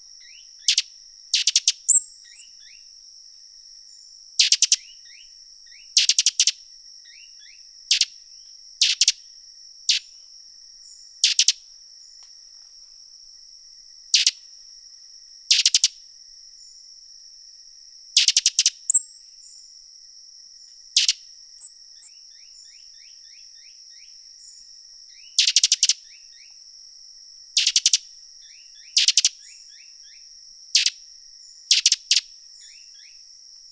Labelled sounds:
Fulvous-crested Tanager (Tachyphonus surinamus)
- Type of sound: call